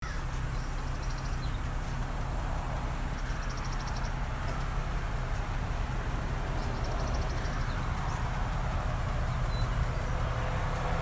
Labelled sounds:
Eastern Meadowlark (Sturnella magna)
- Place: Hamilton, Marion County, Alabama, United States
- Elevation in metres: 160
- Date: 2020-11-28 14:30
- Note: The recording begins with an American crow; there is also background noise from nearby cars passing. I believe the mystery species is a lapland longspur. That species is rare for the area on eBird, but it has been spotted in comparatively nearby areas. However, it seemed like the call came from midway up tall trees rather than near the ground. It was overcast and 52 degrees